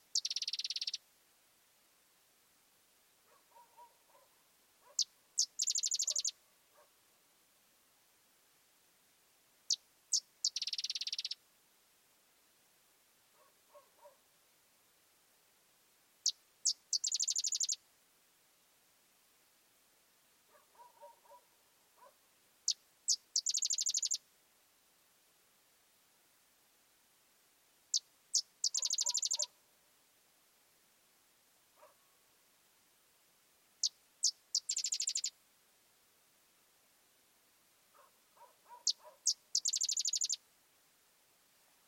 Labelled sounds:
Sedge Wren (Cistothorus stellaris)
- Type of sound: song